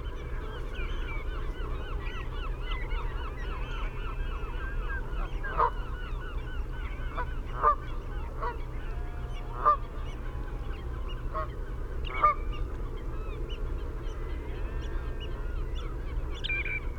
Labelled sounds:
Canada Goose (Branta canadensis)
- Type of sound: call